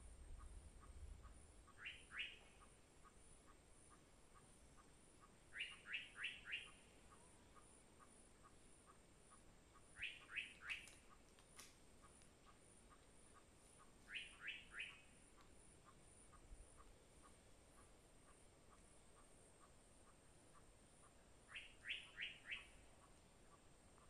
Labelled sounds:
Finsch's Rufous Thrush (Stizorhina finschi)
- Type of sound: call